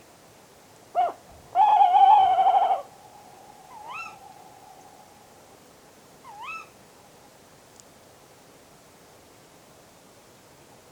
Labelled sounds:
Tawny Owl (Strix aluco)
- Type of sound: call, song
- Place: Plougastel-Daoulas, Finistère, Bretagne, France
- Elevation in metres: 10
- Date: 2021-01-06 23:58